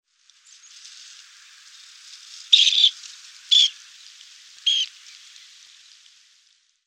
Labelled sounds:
Dunlin (Calidris alpina)
- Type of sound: song
- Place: Salthouse, United Kingdom
- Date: 2007-11-17